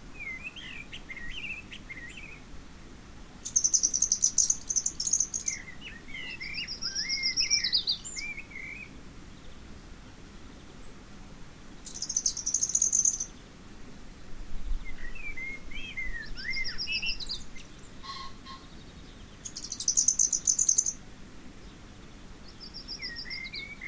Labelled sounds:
Eurasian Wren (Troglodytes troglodytes)
- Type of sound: call
- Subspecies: hebridensis
- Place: Na h-Eileanan an Iar, Scotland, United Kingdom
- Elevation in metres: 60
- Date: 2015-04-17 11:00
- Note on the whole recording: Piqued calls from a Hebridean Wren. Utterances are at 0:01, 0:07 (when the bird seems to hover between a piqued note and starting a song burst), 0:17, 0:25, 0:33 and 0:42. At 0:49 it emits one song phrase. In the background: Blackbird and Willow Warbler. For a full discussion of the vocalisations of Hebridean Wren versus Wren, see XC347739